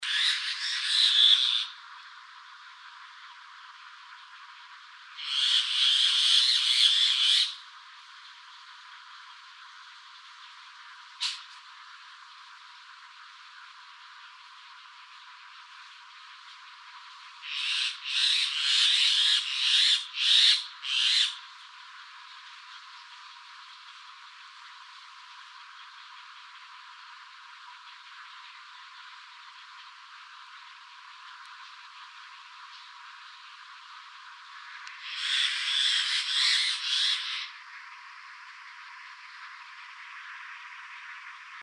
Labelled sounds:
Common Myna (Acridotheres tristis)
- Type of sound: call
- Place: Kalapet, Villupuram, Tamil Nadu, India
- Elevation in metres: 30
- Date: 2014-08-23 12:30
- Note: Was the recording modified significantly? No Habitat: Degraded Scrub Forest